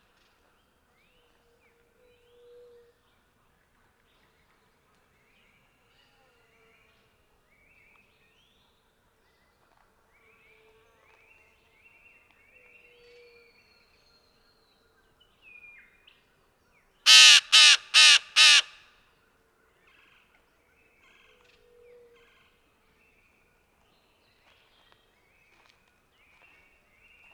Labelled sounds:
Purplish-backed Jay (Cyanocorax beecheii)
- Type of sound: call